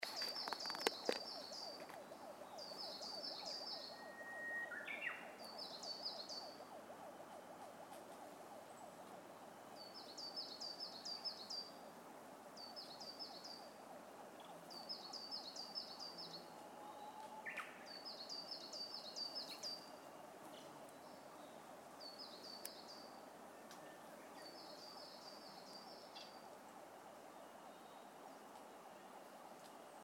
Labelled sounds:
Coal Tit (Periparus ater)
- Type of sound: song
- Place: Aomori, Aomori, Japan
- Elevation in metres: 950
- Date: 2014-06-30 12:30
- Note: Possibly a tit either Coal tit or a willow tit I think but I may be totally wrong